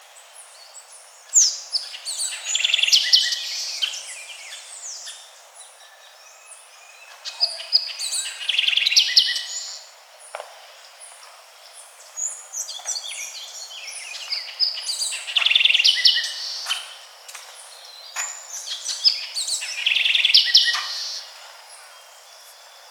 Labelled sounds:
House Wren (Troglodytes aedon)
- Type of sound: song
- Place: CATIE campus, Turrialba, Costa Rica
- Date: 2010-03-13 05:02